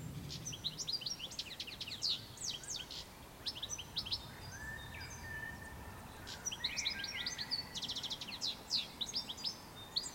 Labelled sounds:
European Goldfinch (Carduelis carduelis)
- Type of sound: song